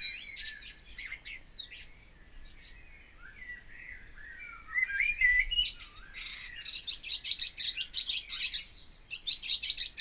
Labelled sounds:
Barn Swallow (Hirundo rustica)
- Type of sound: song